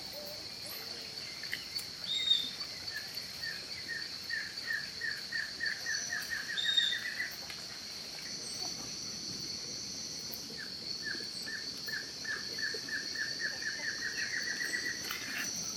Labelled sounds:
Glossy Antshrike (Sakesphorus luctuosus)
- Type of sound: song
- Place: Araguaína, Tocantins Chácara do Pedro Araujo, Brazil
- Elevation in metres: 220
- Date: 2022-12-05 15:45